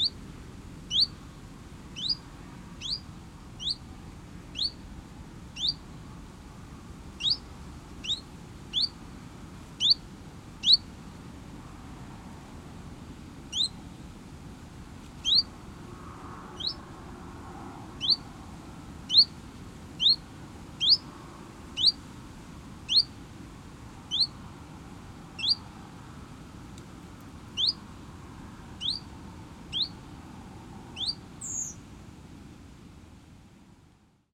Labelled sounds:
Common Chiffchaff (Phylloscopus collybita)
- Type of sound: call